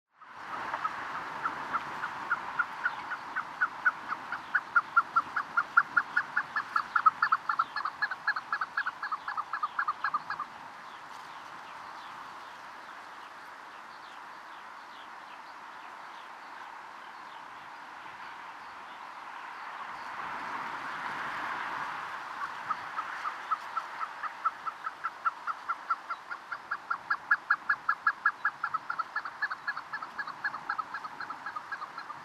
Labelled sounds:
Przevalski's Partridge (Alectoris magna)
- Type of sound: song
- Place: Alashan hills between Chaka and Dulan, Qinghai, China
- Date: 2019-07-08 15:30
- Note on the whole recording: Very windy